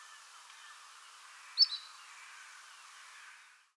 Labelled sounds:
Green Sandpiper (Tringa ochropus)
- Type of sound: nocturnal flight call
- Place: Hampden Park, East Sussex, United Kingdom
- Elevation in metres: 20
- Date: 2023-08-21 05:00